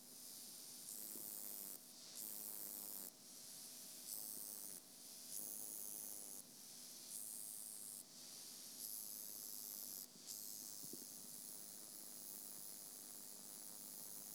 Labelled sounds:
Roesel’s Bush-cricket (Roeseliana roeselii)
- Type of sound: calling song